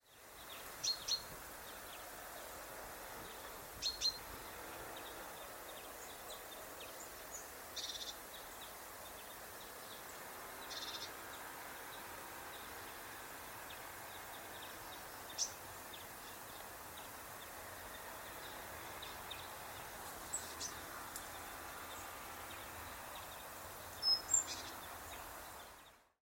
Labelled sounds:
Great Tit (Parus major)
- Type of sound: call
- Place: Estuário do Âncora, Caminha, Viana do Castelo, Portugal
- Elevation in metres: 0
- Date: 2021-08-05 09:24